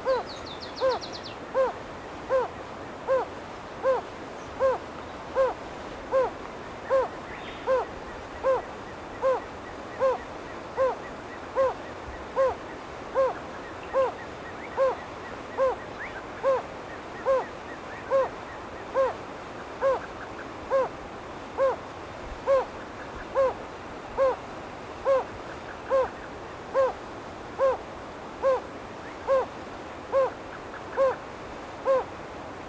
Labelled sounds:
Jocotoco Antpitta (Grallaria ridgelyi)